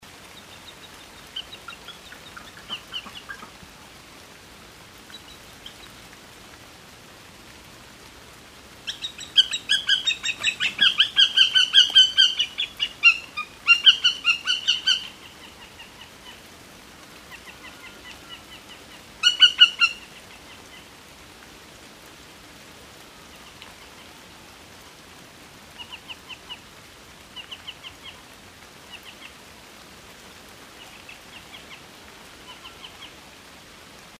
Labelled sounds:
Western Marsh Harrier (Circus aeruginosus)
- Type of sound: alarm call, flight call
- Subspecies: aeruginosus
- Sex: female, male
- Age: adult
- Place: Kiskunhalas, Kiskunhalas District, Bács-Kiskun, Hungary
- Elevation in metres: 130
- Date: 2020-08-13 09:00
- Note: Alarm call of the female Marsh Hairier on first ground and male on second on White-tailed Eagle in 0:01.741 landing on the tree in the rain. From the 0:08.810 - alarm call of the female From the 0:25.654 - alarm call of the male